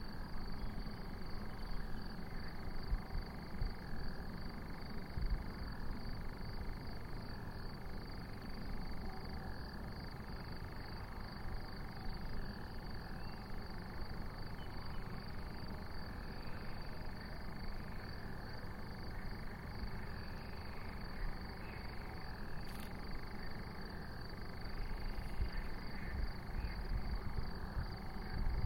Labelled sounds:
European Nightjar (Caprimulgus europaeus)
- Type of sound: song